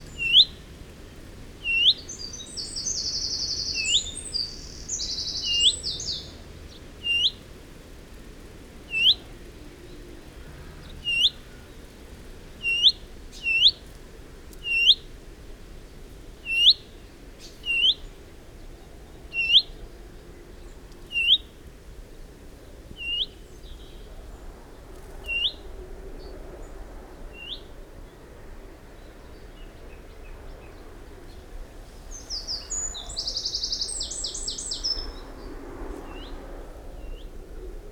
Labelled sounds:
Willow Warbler (Phylloscopus trochilus)
- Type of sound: call
- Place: Ryedale District (near West Lutton), North Yorkshire, England, United Kingdom
- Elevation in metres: 100
- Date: 2016-06-27 06:48
- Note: Willow warbler call ... not filtered ... parabolic ... recorded close to nest ... background noise